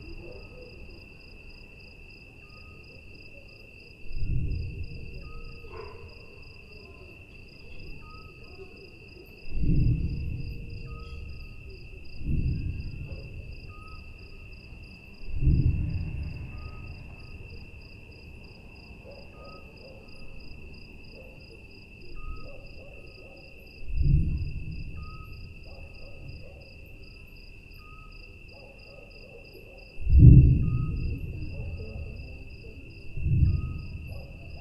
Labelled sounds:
Eurasian Scops Owl (Otus scops)
- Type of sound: song